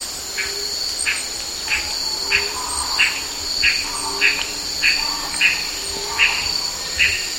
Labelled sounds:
Black-and-red Broadbill (Cymbirhynchus macrorhynchos)
- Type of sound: song
- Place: Taman Negara, Pahang, Malaysia
- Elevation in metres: 100
- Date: 2013-09-10 16:00